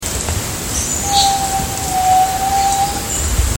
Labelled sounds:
Slaty-breasted Tinamou (Crypturellus boucardi)
- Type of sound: song
- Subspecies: boucardi
- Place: Catemaco, Veracruz, Mexico
- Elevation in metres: 420
- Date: 2017-04-14 13:53
- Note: Same bird as XC412066